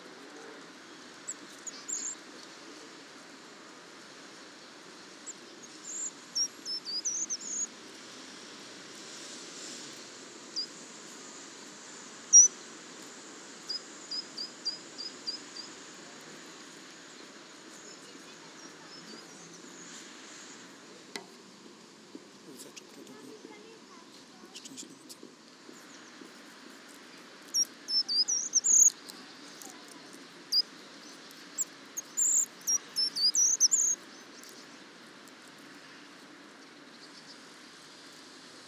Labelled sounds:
Short-toed Treecreeper (Certhia brachydactyla)